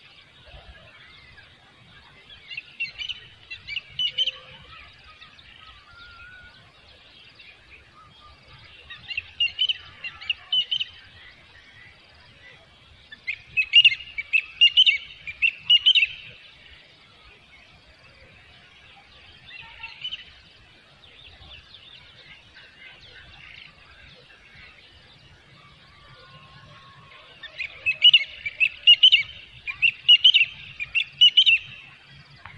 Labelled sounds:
Shelley's Francolin (Scleroptila shelleyi)
- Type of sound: flight call